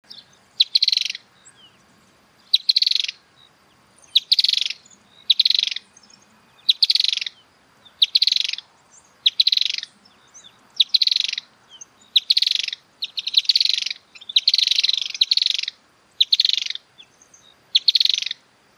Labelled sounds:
Firewood-gatherer (Anumbius annumbi)
- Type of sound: song
- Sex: female, male
- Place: Cristalina, Goiás, Brazil
- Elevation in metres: 1200
- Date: 2018-10-17 7:28